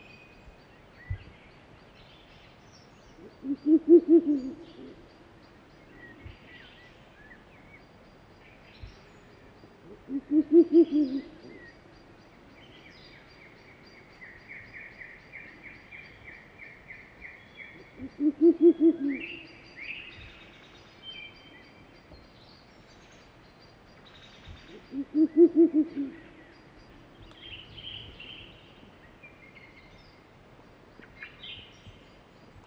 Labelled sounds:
Ural Owl (Strix uralensis)
- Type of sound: song